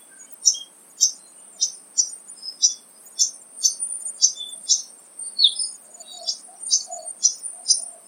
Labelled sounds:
Thick-billed Flowerpecker (Dicaeum agile)
- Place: Makula Kocha, Seraikela Kharsawan, Jharkhand, India
- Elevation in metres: 200
- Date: 2019-11-10 07:30